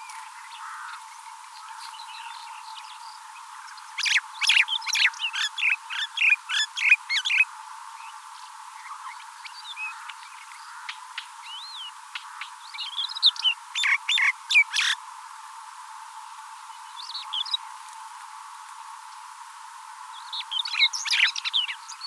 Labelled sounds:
Common Myna (Acridotheres tristis)
- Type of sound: song